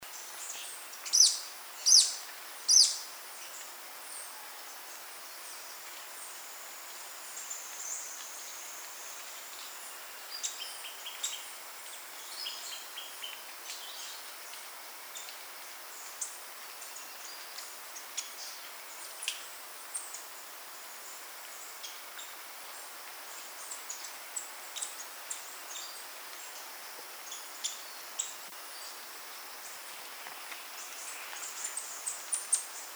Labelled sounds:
Inca Flycatcher (Leptopogon taczanowskii)
- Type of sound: call
- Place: Camp Runamok, Bosque de Proteccion Alto Mayo, San Martin, Peru
- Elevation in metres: 1900
- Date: 2002-08-05 13:00